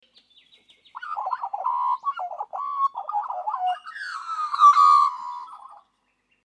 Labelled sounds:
Australian Magpie (Gymnorhina tibicen)
- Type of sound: song
- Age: adult
- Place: Mountain Lagoon, Hawkesbury City Council, New South Wales, Australia
- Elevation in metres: 550
- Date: 2020-09-17 11:30